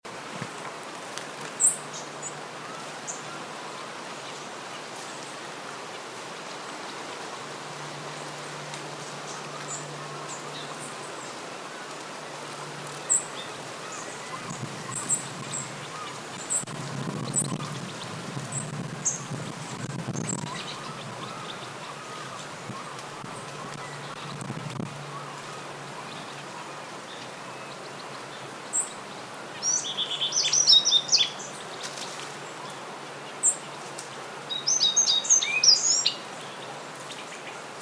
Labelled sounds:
White-crowned Sparrow (Zonotrichia leucophrys)
- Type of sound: call, flight call
- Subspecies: pugetensis
- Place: Rocky Point Bird Observatory, Metchosin, Vancouver Island, BC, Canada
- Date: 2012-08-20 11:56